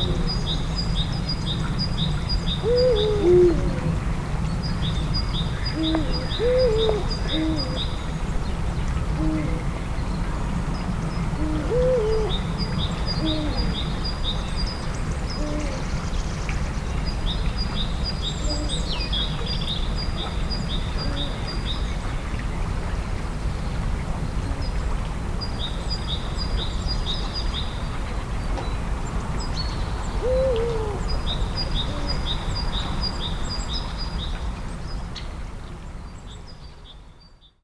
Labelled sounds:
Eurasian Eagle-Owl (Bubo bubo)
- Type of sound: song